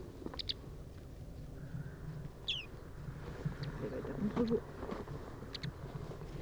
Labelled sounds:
Lapland Longspur (Calcarius lapponicus)
- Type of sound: alarm call, flight call
- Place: Roz-sur-Couesnon, Ille-et-Vilaine, Brittany, France
- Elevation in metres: 10
- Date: 2022-12-09 13:58